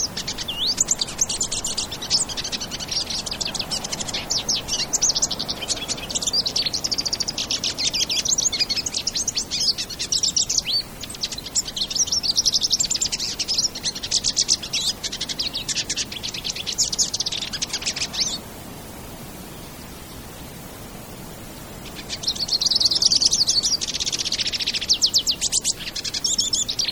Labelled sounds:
Hooded Siskin (Spinus magellanicus)
- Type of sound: song